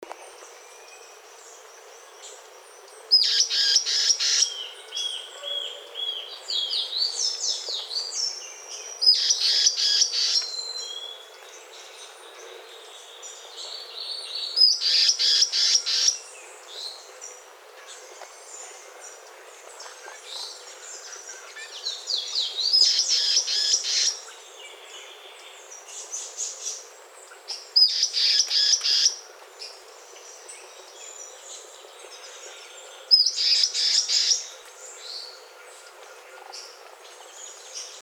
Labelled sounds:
Rufous-tailed Antbird (Drymophila genei)
- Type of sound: song
- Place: Brazil Campos do Jordão, São Paulo, Brazil
- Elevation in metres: 1500
- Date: 2012-01-03 08:00